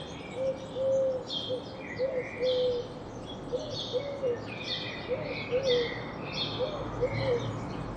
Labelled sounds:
Eurasian Collared Dove (Streptopelia decaocto)
- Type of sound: song
- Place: Santa Maria, Mato Santo Espírito(near Tavira), Tavira, Faro, Portugal
- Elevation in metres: 30
- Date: 2020-02-21 07:00
- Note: Recorder: Zoom H1n. Windscreen: Zoom WSU-1 Editing: Audacity (High-pass filter 250Hz/12dB, sound normalized to -3dB)